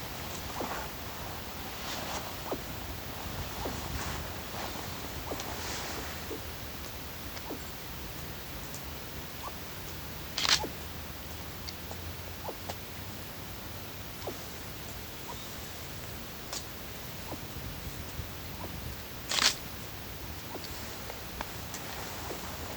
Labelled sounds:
Mikado Pheasant (Syrmaticus mikado)
- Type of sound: call